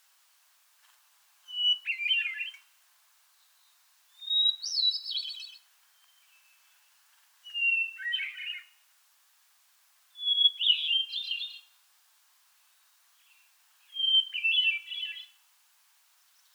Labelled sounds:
Hermit Thrush (Catharus guttatus)
- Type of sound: song